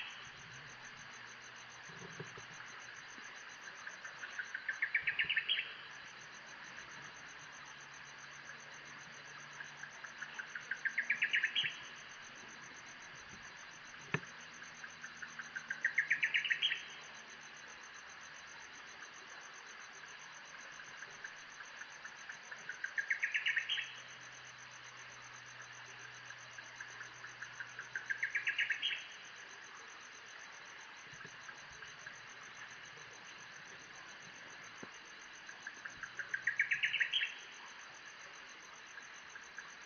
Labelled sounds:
Buff-collared Nightjar (Antrostomus ridgwayi)
- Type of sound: song